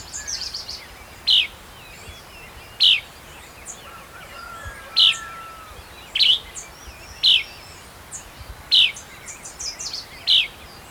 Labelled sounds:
Pacific Elaenia (Myiopagis subplacens)
- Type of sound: dawn song